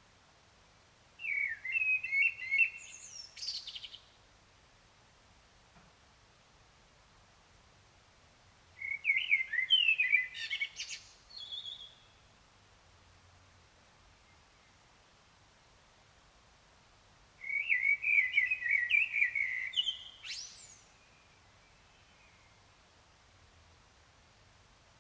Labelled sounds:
Common Blackbird (Turdus merula)
- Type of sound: song